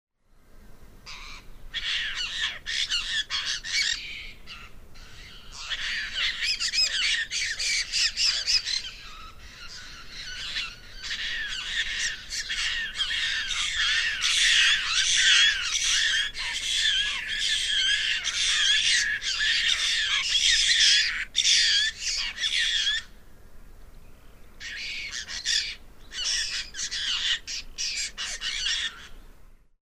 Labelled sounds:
Apostlebird (Struthidea cinerea)
- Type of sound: call
- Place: Greg Duggan Nature Reserve, Peterborough, South Australia, Australia
- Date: 2023-10-28 08:00